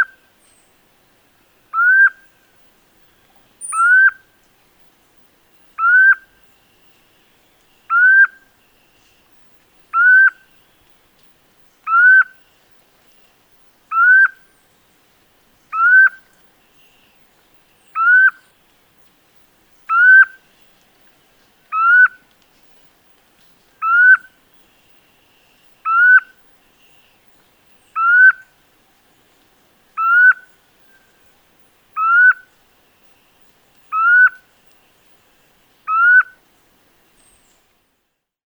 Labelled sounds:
White-faced Nunbird (Hapaloptila castanea)
- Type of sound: song